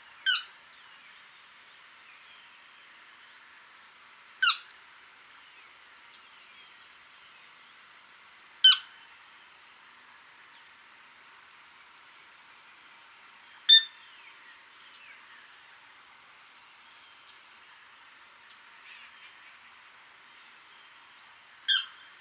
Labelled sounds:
Sora (Porzana carolina)
- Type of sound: call